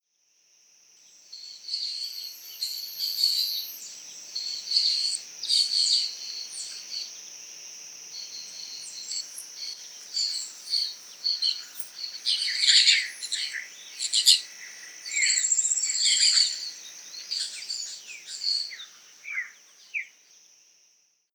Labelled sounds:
Orange-chinned Parakeet (Brotogeris jugularis)
- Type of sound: call
- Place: Victoria, Caldas, Colombia
- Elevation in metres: 850
- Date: 2022-07-03 06:27